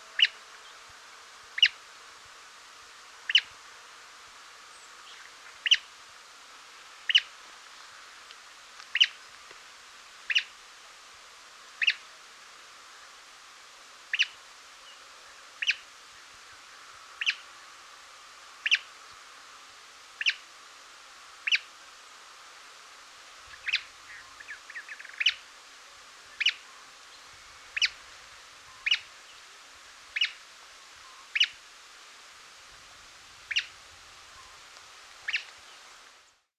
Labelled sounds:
Many-colored Rush Tyrant (Tachuris rubrigastra)